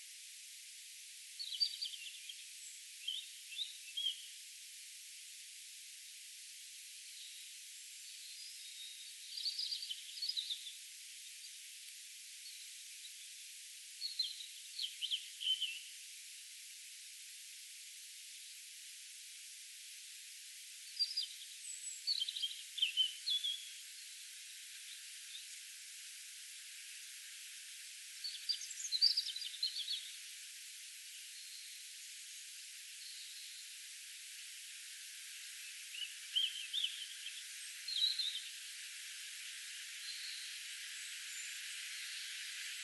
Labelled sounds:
European Robin (Erithacus rubecula)
- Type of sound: song